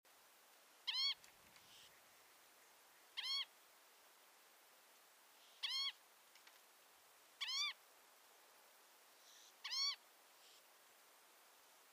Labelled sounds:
Green-tailed Towhee (Pipilo chlorurus)
- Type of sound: call, song
- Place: Round Valley, Chiricahua Mountains, Cochise Co., Arizona, United States
- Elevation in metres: 1300
- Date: 2008-09-29 08:35